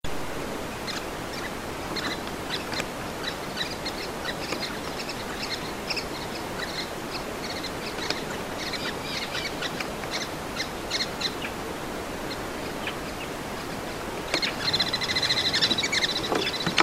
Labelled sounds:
Painted Finch (Emblema pictum)
- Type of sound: call
- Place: Mount Zeil, Macdonnell Shire, Northern Territory, Australia
- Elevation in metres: 850
- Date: 2015-05-03 09:30